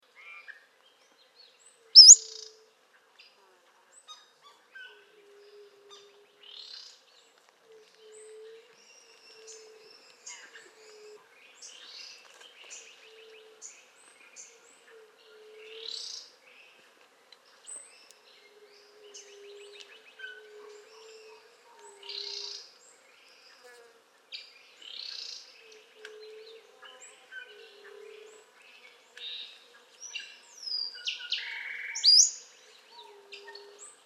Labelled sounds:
Sinaloa Wren (Thryophilus sinaloa)
- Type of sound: call
- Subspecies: sinaloa
- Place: Pichilingue Road, Sinaloa, Mexico
- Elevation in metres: 200
- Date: 2019-04-18 08:03